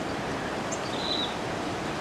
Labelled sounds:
Dunlin (Calidris alpina)
- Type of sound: flight call
- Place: Sablons, Isère, Auvergne-Rhône-Alpes, France
- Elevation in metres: 130
- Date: 2023-08-25 08:00